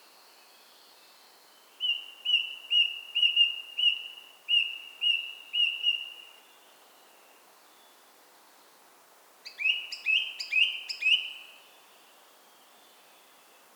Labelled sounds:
Song Thrush (Turdus philomelos)
- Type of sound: song